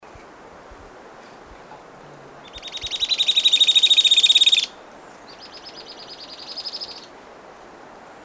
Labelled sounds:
Puna Thistletail (Asthenes helleri)
- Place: Acjanaco, Peru
- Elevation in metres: 3530
- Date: 2008-07-30 09:00